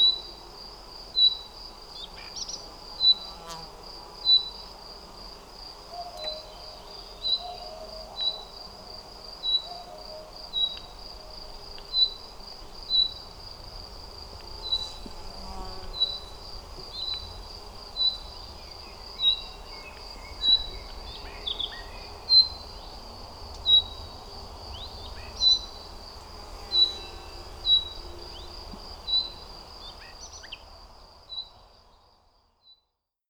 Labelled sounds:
Common Nightingale (Luscinia megarhynchos)
- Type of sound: call